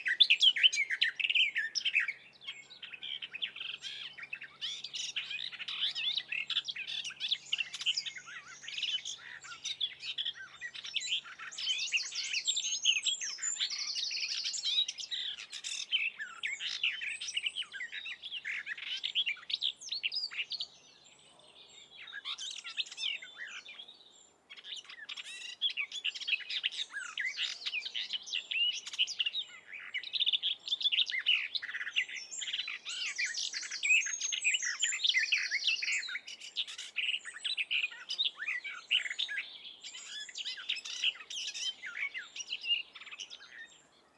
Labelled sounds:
Garden Warbler (Sylvia borin)
- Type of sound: song